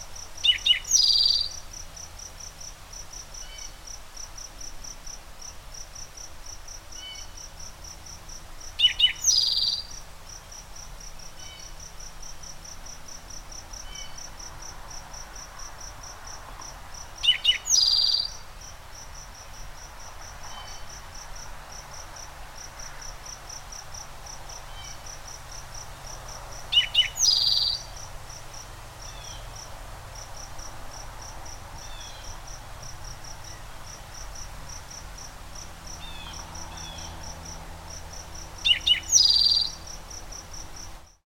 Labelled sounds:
Eastern Towhee (Pipilo erythrophthalmus)
- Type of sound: song